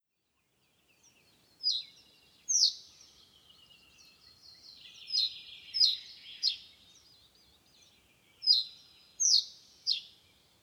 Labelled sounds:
Common Reed Bunting (Emberiza schoeniclus)
- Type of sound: song
- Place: Vithatten, Skellefteå, Västerbottens län, Sweden
- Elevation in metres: 320
- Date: 2019-05-21 04:30